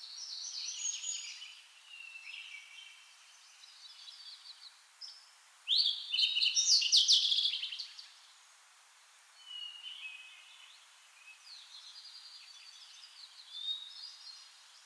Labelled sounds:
Thick-billed Fox Sparrow (Passerella megarhyncha)
- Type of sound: song